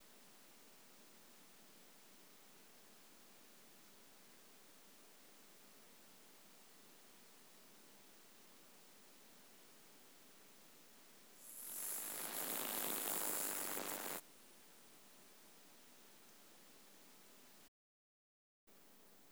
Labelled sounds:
Aeropedellus variegatus
- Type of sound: calling song
- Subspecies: variegatus
- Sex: male
- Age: adult
- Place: Graubünden, Engadin, Muottas Muragl, Switzerland
- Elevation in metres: 2400
- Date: 1991-08-17
- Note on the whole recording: Filename: 0444.wav; light: sunshine; tape: UX-Pro60; tape no.: SO3/91:421-463